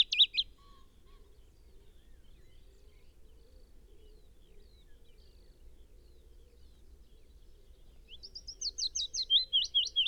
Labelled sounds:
Willow Warbler (Phylloscopus trochilus)
- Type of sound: song